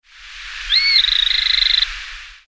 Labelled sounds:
Cliff Flycatcher (Hirundinea ferruginea)
- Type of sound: song
- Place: Alero del Condor, Cerro Colorado, Cordoba, Argentina
- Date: 1994-07-24